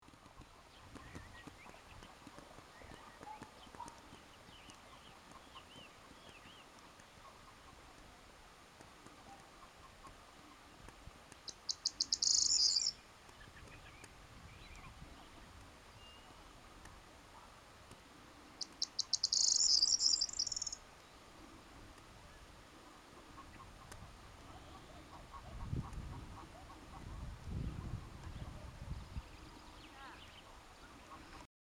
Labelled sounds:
Corn Bunting (Emberiza calandra)
- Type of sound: song
- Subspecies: calandra
- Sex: male
- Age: adult
- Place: Toky, Pidvolochys'kyi district, Ternopil's'ka oblast, Ukraine
- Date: 2021-03-29 18:17